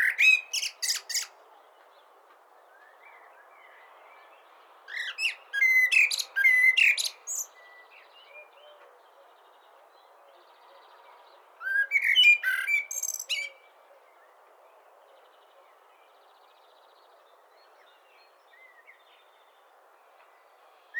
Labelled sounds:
Common Blackbird (Turdus merula)
- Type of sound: song